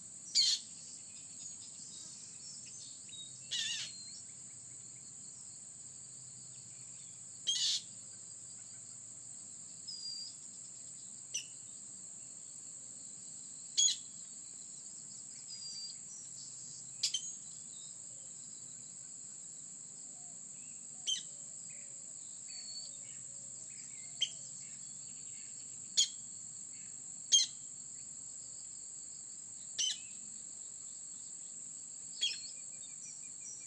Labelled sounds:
Virginia Rail (Rallus limicola)